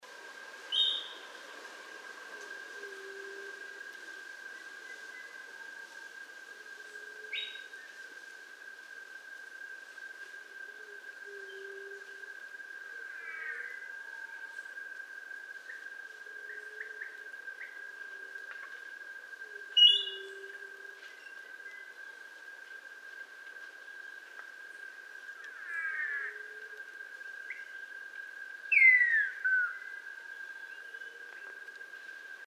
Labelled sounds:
Long-tailed Manakin (Chiroxiphia linearis)
- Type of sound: call
- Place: Paval, Chiapas, Mexico
- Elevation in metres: 800
- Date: 2015-03-28 12:52
- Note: several types of calls; different bird(s) than recorded before on this date (No 2)